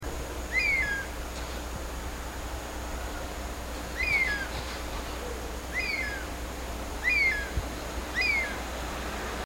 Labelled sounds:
Barred Hawk (Morphnarchus princeps)
- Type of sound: call
- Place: La Mesa, Cocle Province, Panama
- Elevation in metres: 900
- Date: 2009-01-07 11:00